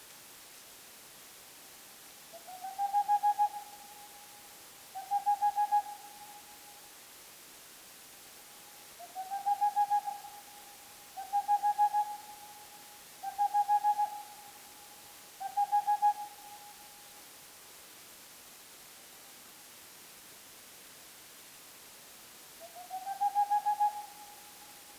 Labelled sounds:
Boreal Owl (Aegolius funereus)
- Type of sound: song